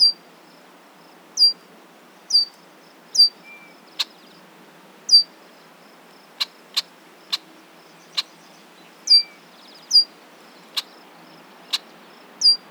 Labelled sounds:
Red-winged Blackbird (Agelaius phoeniceus)
- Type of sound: alarm call